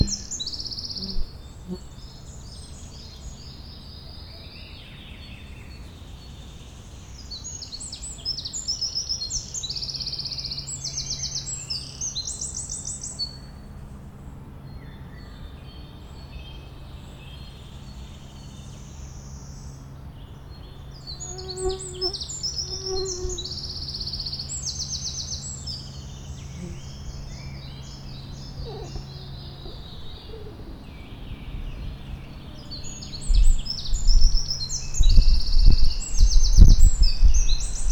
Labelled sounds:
Eurasian Wren (Troglodytes troglodytes)
- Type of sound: song
- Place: Marki, Wołomin County, Masovian Voivodeship, Poland
- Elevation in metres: 80
- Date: 2014-05-24 08:30